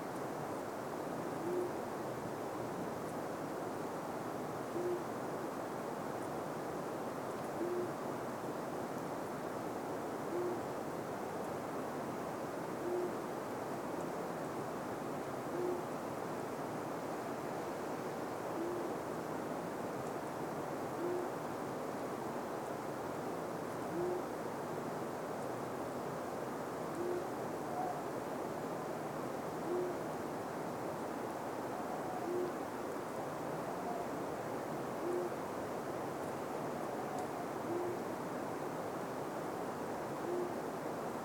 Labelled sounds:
Long-eared Owl (Asio otus)
- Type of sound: song